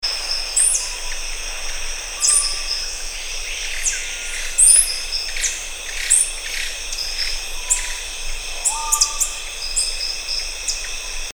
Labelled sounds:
Paradise Tanager (Tangara chilensis)
- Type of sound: canto
- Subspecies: chilensis
- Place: Mutum - Transecto 07 - ME, Porto Velho-RO, Rondônia, Brazil
- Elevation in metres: 240
- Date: 2015-10-31 08:40
- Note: remarks:2 indivíduos; habitat:Amazônia - Terra Firme; recorder:Sony PCM-M10; microphone:Sennheiser ME-066; volume setting:7.; weather:Ensolarado